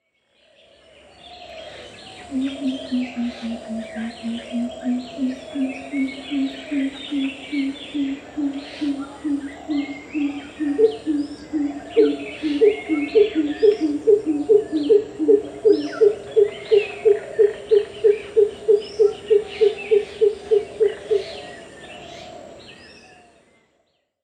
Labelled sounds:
Greater Coucal (Centropus sinensis)
- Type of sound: call, duet
- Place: Chitwan National Park, Nepal
- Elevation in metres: 200
- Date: 2012-04-03 08:30